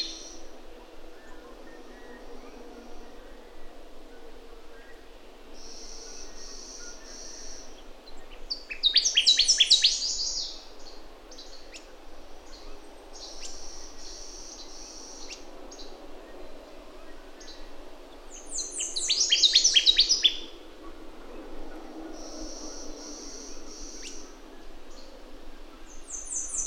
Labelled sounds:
Connecticut Warbler (Oporornis agilis)
- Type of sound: song